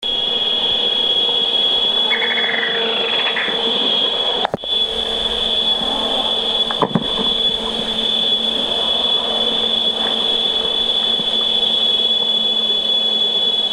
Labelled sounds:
Rusty-winged Antwren (Herpsilochmus frater)
- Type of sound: song
- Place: Shaime, Nangaritza, Provincia de Zamora Chinchipe, Ecuador
- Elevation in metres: 900
- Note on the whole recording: Around Shaime